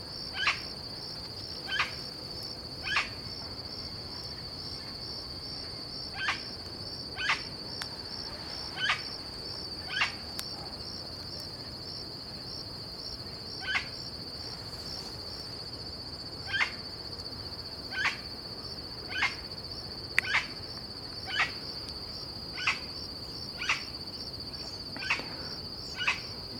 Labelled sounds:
Colombian Chachalaca (Ortalis columbiana)
- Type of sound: call